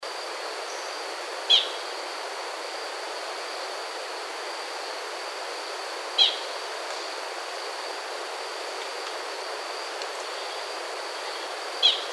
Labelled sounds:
Kinglet Manakin (Machaeropterus regulus)
- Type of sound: call
- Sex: male
- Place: Monte Pascal, nr Itabela, Bahia, Brazil
- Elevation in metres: 50
- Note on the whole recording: Maybe the song?